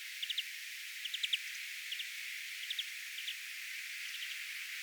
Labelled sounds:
European Greenfinch (Chloris chloris)
- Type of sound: call
- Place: Gedser Odde, Gedser Point, most southern point of Scandinavia, Denmark
- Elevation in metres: 8
- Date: 2019-03-02 08:47